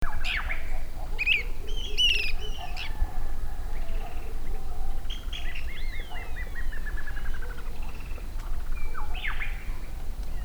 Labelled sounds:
Dusky-capped Flycatcher (Myiarchus tuberculifer)
- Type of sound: call
- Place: Distrito Metropolitano de Quito, Pichincha, Parroquia Nanegalito, Nueva Granada, Hacienda Los Yumbos, Ecuador
- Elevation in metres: 1600
- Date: 2020-07-10 07:00